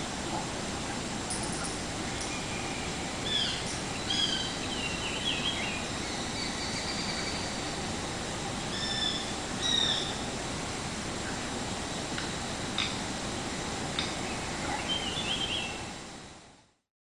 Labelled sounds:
Besra (Accipiter virgatus)
- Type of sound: call